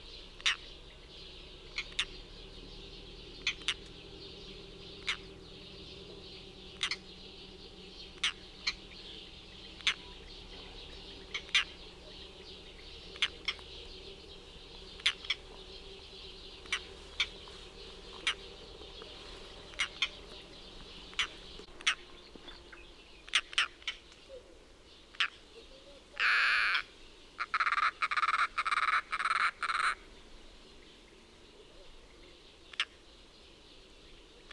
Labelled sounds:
European Roller (Coracias garrulus)
- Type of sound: call